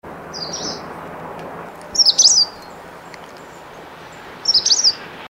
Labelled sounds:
Grey-hooded Warbler (Phylloscopus xanthoschistos)
- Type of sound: call
- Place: Khaling, Trashigang, Bhutan
- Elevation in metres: 2000
- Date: 2012-11-20 10:00
- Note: In with a mixed species flock next to the road